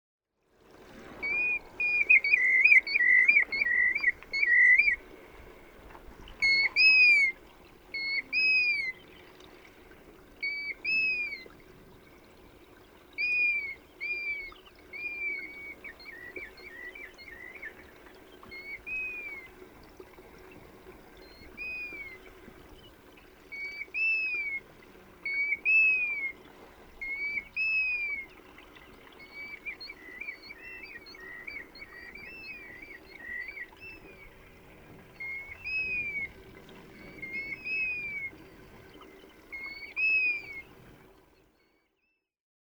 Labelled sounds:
European Golden Plover (Pluvialis apricaria)
- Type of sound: call
- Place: Tynset, Hedmark, Norway
- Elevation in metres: 950
- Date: 2014-05-27 21:30